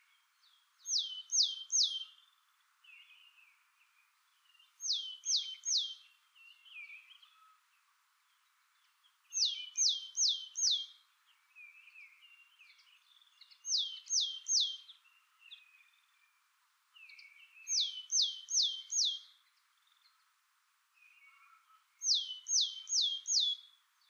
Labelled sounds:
Willow Tit (Poecile montanus)
- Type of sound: song